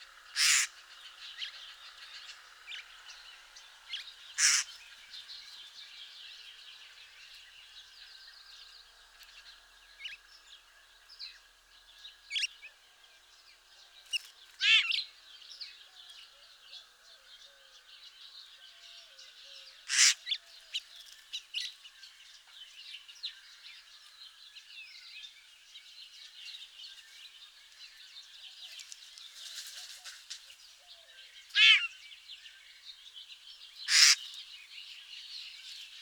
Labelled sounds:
Black-vented Oriole (Icterus wagleri)